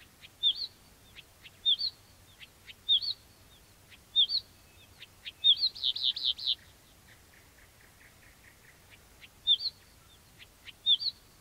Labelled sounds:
Blyth's Reed Warbler (Acrocephalus dumetorum)